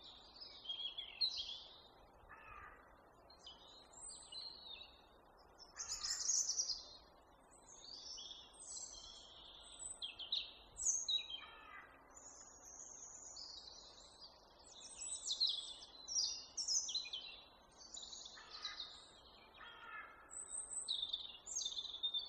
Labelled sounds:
European Robin (Erithacus rubecula)
- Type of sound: song